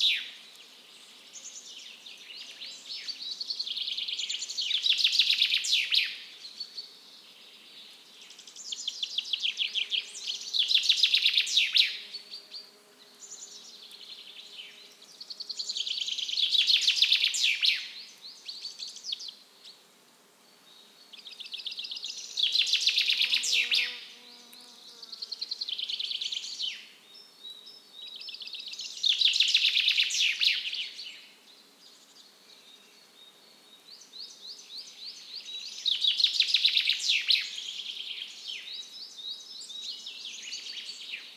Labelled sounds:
Common Chaffinch (Fringilla coelebs)
- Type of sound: song